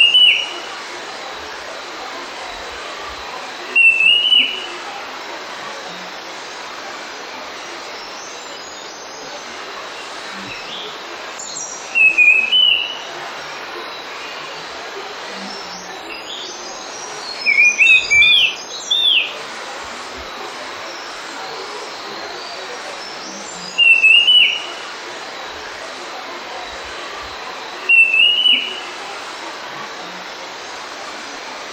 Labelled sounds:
Sulawesi Babbler (Pellorneum celebense)
- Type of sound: song